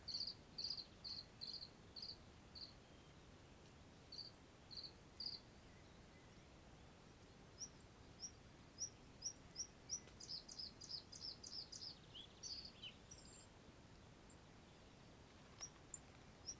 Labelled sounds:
Bluethroat (Luscinia svecica)
- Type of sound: song